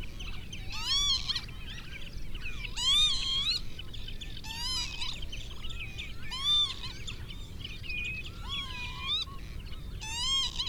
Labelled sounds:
Northern Lapwing (Vanellus vanellus)